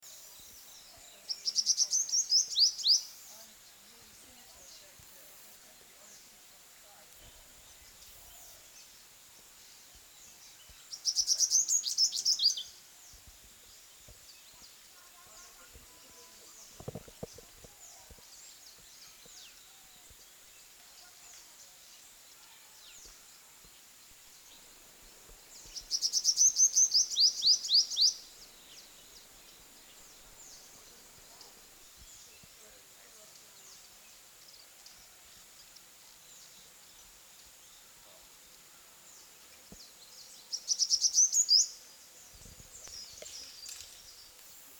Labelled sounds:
Purple Sunbird (Cinnyris asiaticus)
- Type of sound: song
- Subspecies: asiaticus
- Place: Molem National Park, Goa, India
- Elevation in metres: 70
- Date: 2010-01-10